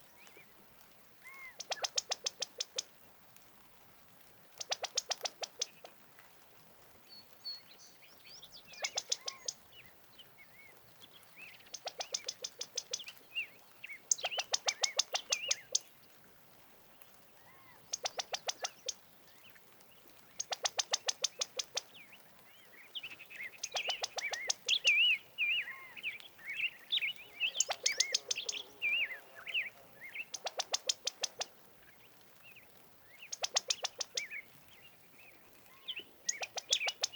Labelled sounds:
California Quail (Callipepla californica)